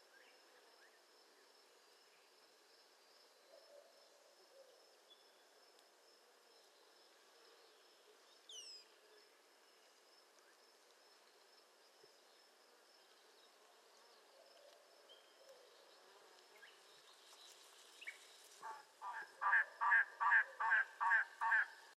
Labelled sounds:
Elegant Trogon (Trogon elegans)
- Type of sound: song